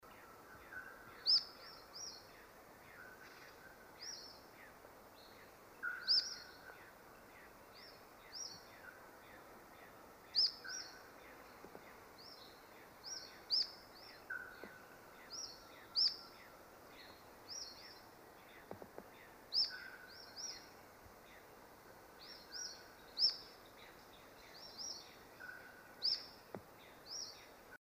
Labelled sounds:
Rough-legged Tyrannulet (Phyllomyias burmeisteri)
- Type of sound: call
- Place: Km 2 (Bosque Encantado), RN Bosque Mbaracayú, Paraguay
- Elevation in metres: 200
- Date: 1996-08-16 7:55
- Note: varios ejemplares posados, probablemente >3 separados unos de otros como puede apreciarse por la distancia de los cantos; parecería un "coro"; en las copas del dosel; 15-18 m altura aprox. presencia habitual de la especie. Sonidos muy parecidos se escuchan también más temprano poco antes de amanecer